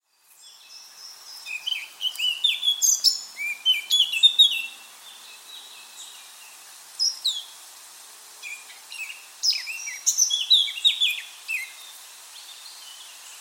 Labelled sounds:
Eurasian Blackcap (Sylvia atricapilla)
- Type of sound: song
- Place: Estuário do Âncora, Caminha, Viana do Castelo, Portugal
- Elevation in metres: 0
- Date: 2022-07-24 18:07